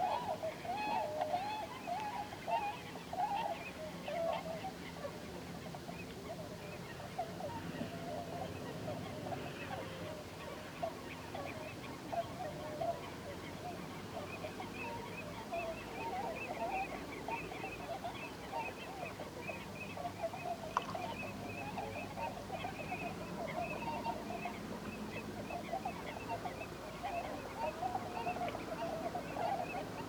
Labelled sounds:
Tundra Swan (Cygnus columbianus)
- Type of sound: song